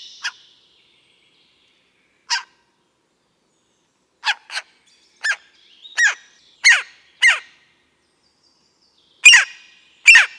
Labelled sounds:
European Green Woodpecker (Picus viridis)
- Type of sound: begging call